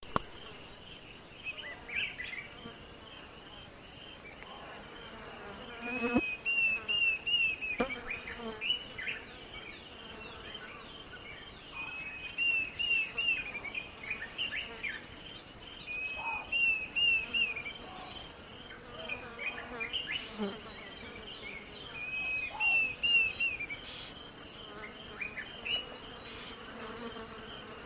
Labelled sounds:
Diederik Cuckoo (Chrysococcyx caprius)
- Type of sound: song
- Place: Brindavan River Camp, Zambezi River, Zambia
- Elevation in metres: 360
- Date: 2014-12-29 05:30